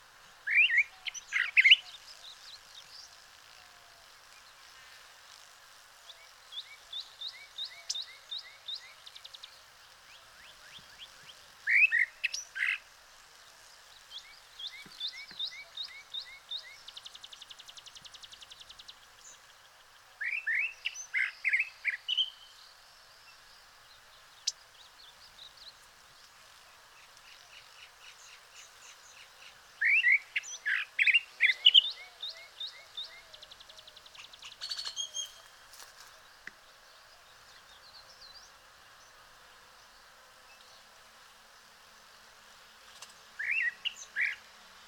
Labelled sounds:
Curve-billed Thrasher (Toxostoma curvirostre)
- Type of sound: song
- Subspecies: maculatum
- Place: Cerca de Maviri, Ahome, Sinaloa, Mexico
- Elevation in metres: 0
- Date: 2020-07-04 10:00